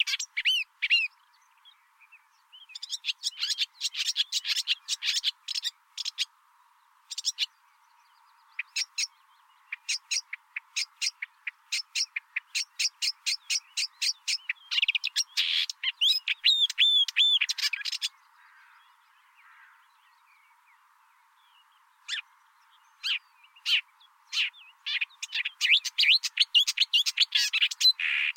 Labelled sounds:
Marsh Warbler (Acrocephalus palustris)
- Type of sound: song